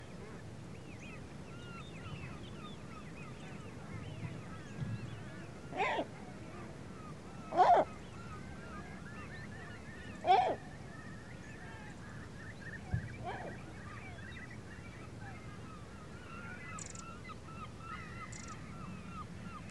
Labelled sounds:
Great Black-backed Gull (Larus marinus)
- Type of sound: flight call
- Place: Ballyvoge, Cork, County Cork, Ireland
- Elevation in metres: 50
- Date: 2022-01-26 09:30